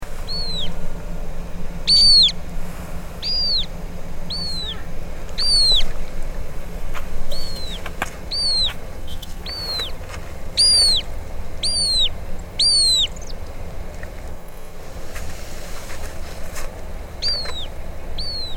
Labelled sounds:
Northern Harrier (Circus hudsonius)
- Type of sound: call
- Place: Boundary Bay, BC, Canada
- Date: 2013-01-15 12:40